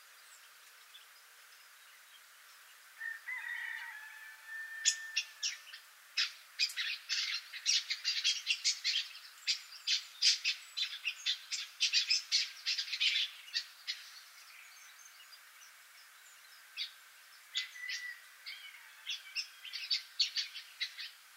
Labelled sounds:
Eurasian Reed Warbler (Acrocephalus scirpaceus)
- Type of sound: Subsong